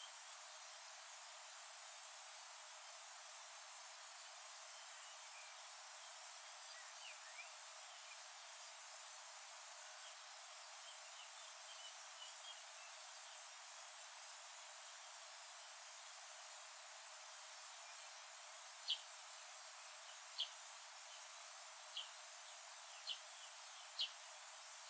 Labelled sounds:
Eurasian Tree Sparrow (Passer montanus)